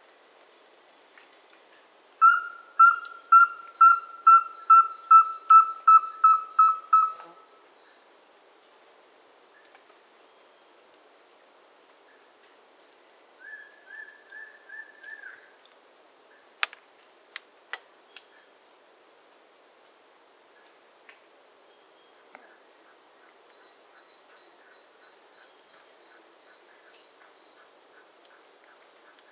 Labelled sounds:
Rusty-belted Tapaculo (Liosceles thoracicus)
- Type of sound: song